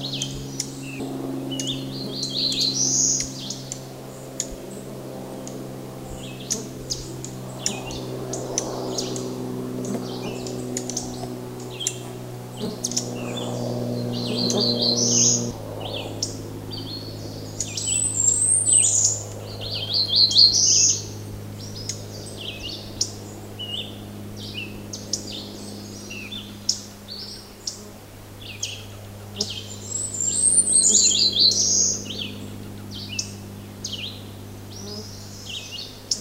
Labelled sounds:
Dark-eyed Junco (Junco hyemalis)
- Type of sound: call